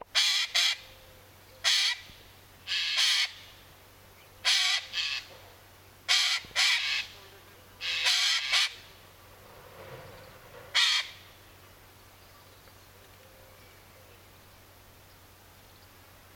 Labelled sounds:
Eurasian Jay (Garrulus glandarius)
- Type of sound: call, duet
- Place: Ronda (Los Prados), Málaga, Andalucía, Spain
- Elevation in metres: 750
- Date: 2021-08-31 10:00